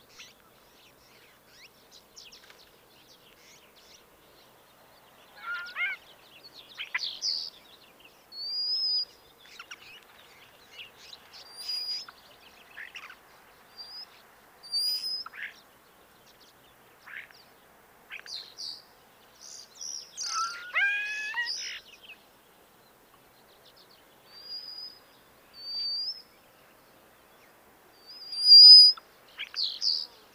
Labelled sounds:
Common Starling (Sturnus vulgaris)
- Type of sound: song